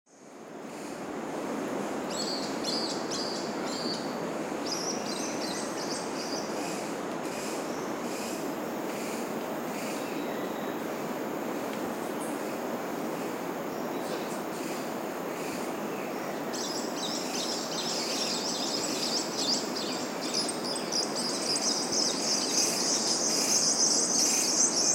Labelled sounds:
White-collared Swift (Streptoprocne zonaris)
- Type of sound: call, song
- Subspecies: subtropicalis
- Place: ACM Riberas del Zamora, Limón Indanza, Morona Santiago, Ecuador
- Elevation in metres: 650
- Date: 2014-01-22 16:00